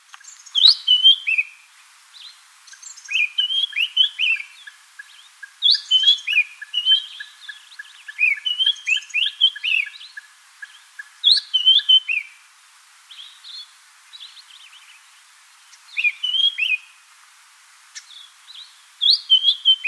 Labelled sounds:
White-browed Scrub Robin (Cercotrichas leucophrys)
- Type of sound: song
- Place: Sibuya Private Reserve, Port Alfred, Western District, Eastern Cape, South Africa
- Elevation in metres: 40
- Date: 2017-05-16 09:18